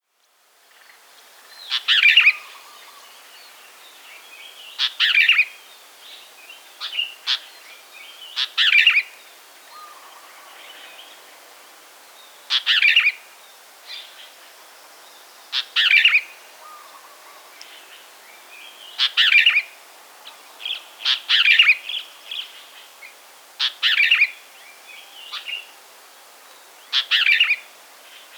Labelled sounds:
Sooty-headed Bulbul (Pycnonotus aurigaster)
- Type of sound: call, song
- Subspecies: klossi
- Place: Pha Chang Park, Wiang Chai District, Chiang Rai, Thailand
- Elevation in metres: 400
- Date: 2023-04-29 13:08
- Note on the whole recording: Directly overhead 4m from microphone. Bill was overflowing with orange flowers or mashed up fruit but still managing to vocalize... persistently. Usually in these situations I assume the bird is defending a nest, so I left it alone as soon as the realization struck me